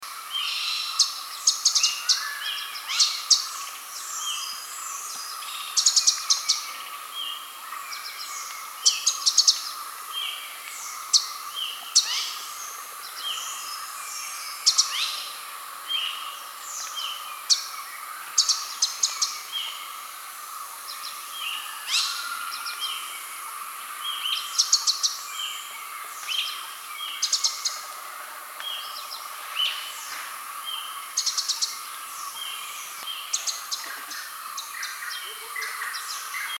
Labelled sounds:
Crimson-backed Sunbird (Leptocoma minima)
- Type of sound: call
- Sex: male
- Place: Thattekad Bird Sanctuary--Urulanthanni, Idukki County, Kerala, India
- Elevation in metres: 60
- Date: 2016-02-01 08:59